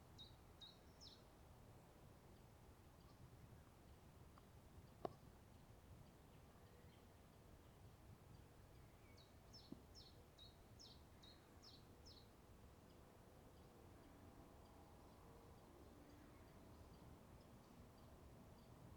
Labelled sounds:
Common Chiffchaff (Phylloscopus collybita)